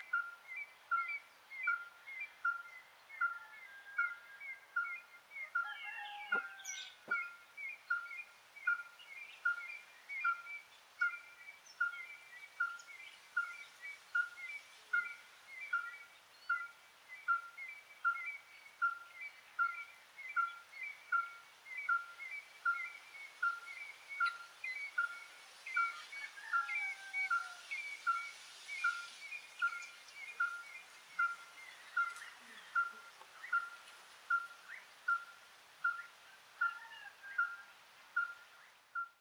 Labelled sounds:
Yellow-fronted Tinkerbird (Pogoniulus chrysoconus)
- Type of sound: song